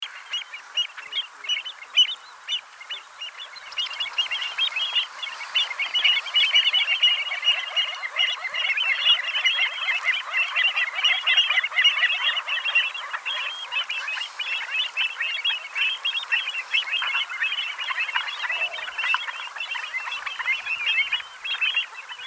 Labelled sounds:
American Avocet (Recurvirostra americana)
- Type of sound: flight call
- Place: Thermal, Imperial County, California, United States
- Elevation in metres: -60
- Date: 2015-05-13 16:45